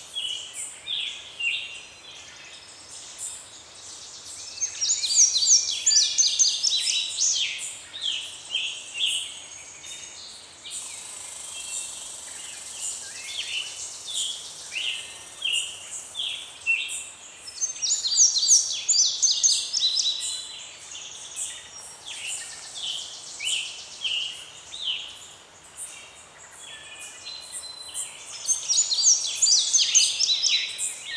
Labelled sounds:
Indigo Bunting (Passerina cyanea)
- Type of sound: song